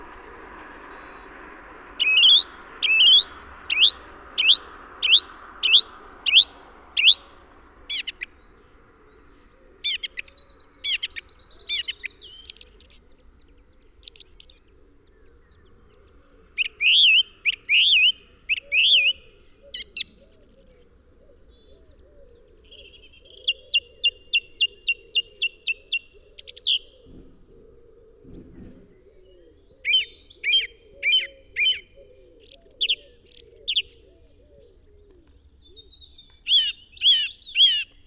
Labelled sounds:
Song Thrush (Turdus philomelos)
- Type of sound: song
- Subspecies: clarkei
- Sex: male
- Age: adult
- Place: Ryedale District (near Helperthorpe), North Yorkshire, England, United Kingdom
- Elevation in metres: 80
- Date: 2023-03-29 06:43